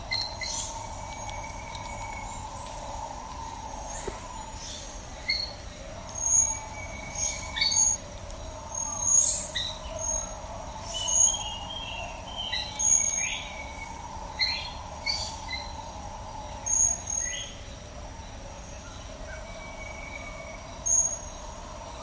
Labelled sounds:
Little Tinamou (Crypturellus soui)
- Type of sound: song
- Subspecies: albigularis
- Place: RPPN Gargaú, Santa Rita-PB, Paraíba, Brazil
- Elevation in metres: 30
- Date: 2022-12-21 06:30